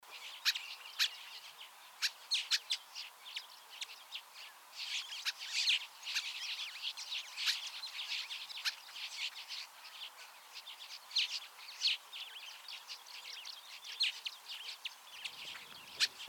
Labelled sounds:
Pearl-breasted Swallow (Hirundo dimidiata)
- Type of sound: call
- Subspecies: dimidiata
- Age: adult
- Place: Malmesbury, West Coast DC, Western Cape, South Africa
- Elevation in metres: 40
- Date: 2019-10-20 09:52
- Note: Near a nest in culvert under the road